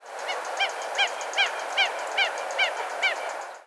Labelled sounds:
Red-gartered Coot (Fulica armillata)
- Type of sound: call
- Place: Estero San Sebastián, San Antonio, Región de Valparaíso, Chile
- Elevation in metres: 10
- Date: 2017-07-22 17:30